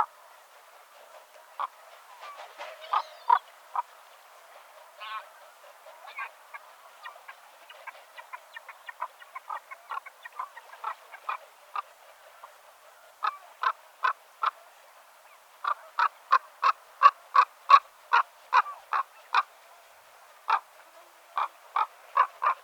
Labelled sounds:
Northern Raven (Corvus corax)
- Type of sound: call